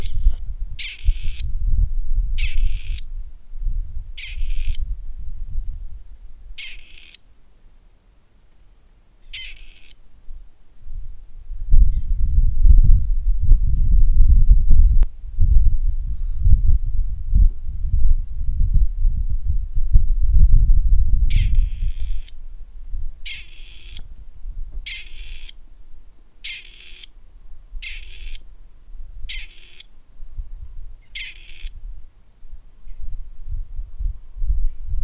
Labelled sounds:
Grey Partridge (Perdix perdix)
- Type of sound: call, song
- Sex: male
- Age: adult
- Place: Great Britain (near Great Massingham), Norfolk, England, United Kingdom
- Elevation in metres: 80
- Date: 2020-06-04 22:00